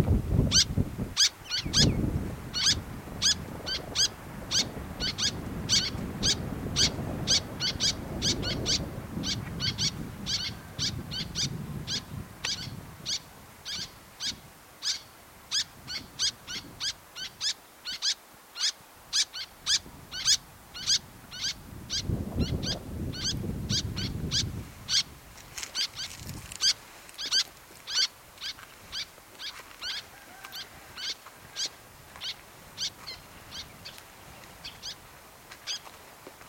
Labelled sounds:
Little Tern (Sternula albifrons)
- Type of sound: call